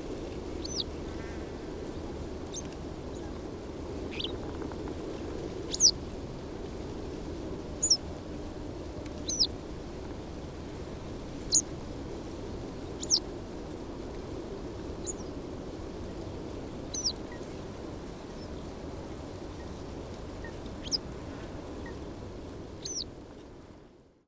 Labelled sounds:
Western Yellow Wagtail (Motacilla flava)